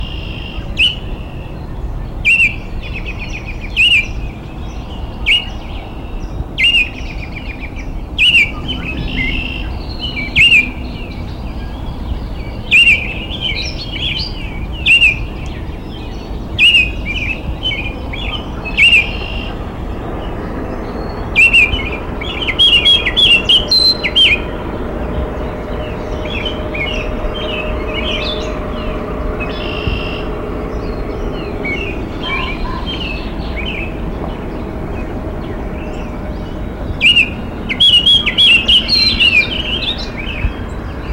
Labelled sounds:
Baltimore Oriole (Icterus galbula)
- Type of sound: call, song
- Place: Michigan, Monroe County, United States
- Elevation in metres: 185
- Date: 2007-05-07
- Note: Score for calls